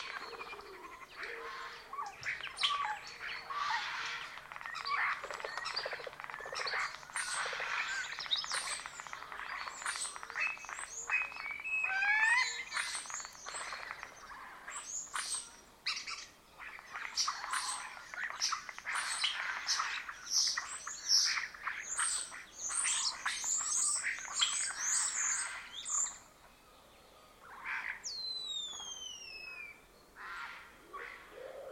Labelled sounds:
Common Starling (Sturnus vulgaris)
- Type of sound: song